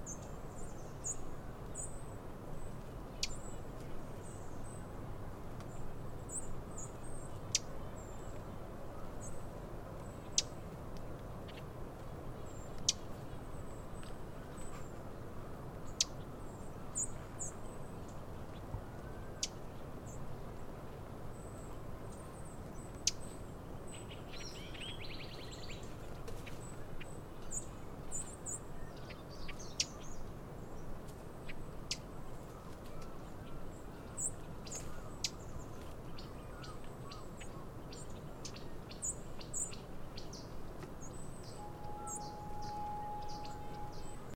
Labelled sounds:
Lincoln's Sparrow (Melospiza lincolnii)